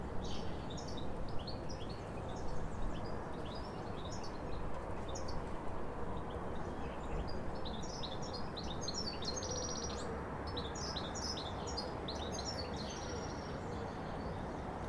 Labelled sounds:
European Goldfinch (Carduelis carduelis)
- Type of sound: song
- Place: Tarragonès (near Cambrils), Tarragona, Catalunya, Spain
- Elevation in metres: 30
- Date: 2020-07-06 07:00